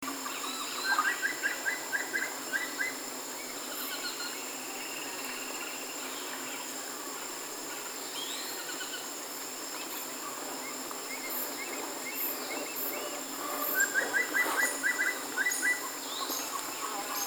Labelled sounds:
Wing-barred Piprites (Piprites chloris)
- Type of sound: song
- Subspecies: boliviana
- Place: Purus River, Boca do Acre, State of Amazonas, Brazil
- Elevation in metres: 150
- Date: 2016-05-19 06:30
- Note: FCF01739 - Fonoteca Casa da Floresta